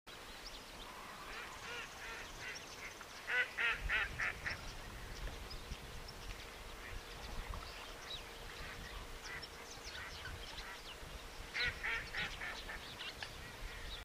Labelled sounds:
Mallard (Anas platyrhynchos)
- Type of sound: call
- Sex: female
- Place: corredor del guadaíra, sevilla, andalucía, Spain
- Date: 2015-10-14
- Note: El río Guadaira es un cauce no demasiado amplio y cuyas aguas tienen cierta influencia mareal. Sus orillas están en parte cubiertas por carrizo, taray, y algunos restos de bosque de ribera. El resto de la zona está muy antropizado, con cultivos, naves, cercados ganaderos y eriales